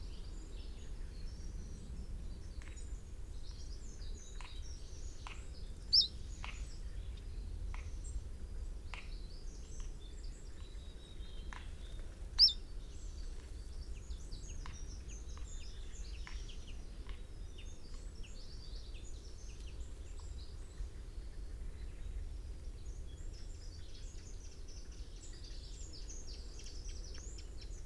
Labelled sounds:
Common Chiffchaff (Phylloscopus collybita)
- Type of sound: call
- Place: Ryedale District (near Helperthorpe), North Yorkshire, England, United Kingdom
- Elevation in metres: 80
- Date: 2017-09-20 08:09